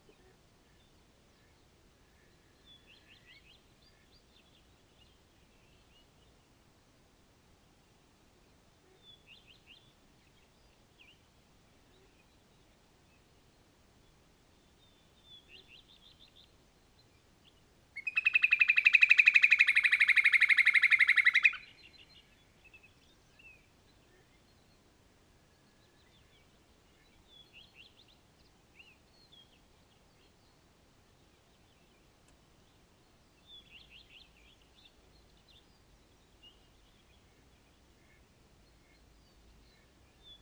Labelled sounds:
Eurasian Whimbrel (Numenius phaeopus)
- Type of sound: call